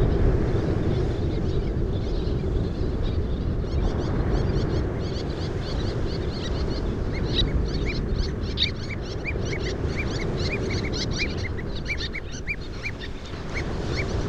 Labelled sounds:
Little Tern (Sternula albifrons)
- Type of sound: call